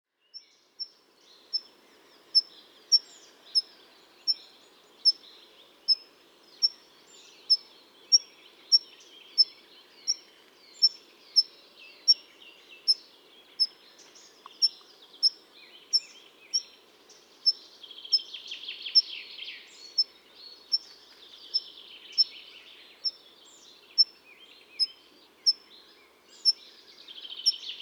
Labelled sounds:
Tree Pipit (Anthus trivialis)
- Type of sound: alarm call
- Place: Almnäs, Hjo, Västergötland, Sweden
- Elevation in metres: 100
- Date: 2016-06-12 14:35